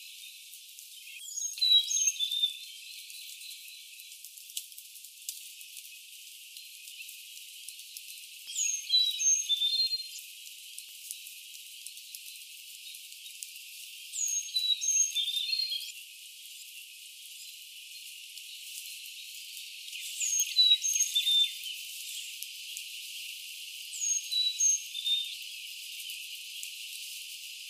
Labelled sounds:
Carolina Chickadee (Poecile carolinensis)
- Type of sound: song
- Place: 1, Charlotte (near Charlotte), Mecklenburg, North Carolina, United States
- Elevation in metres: 190
- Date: 2013-04-25 11:00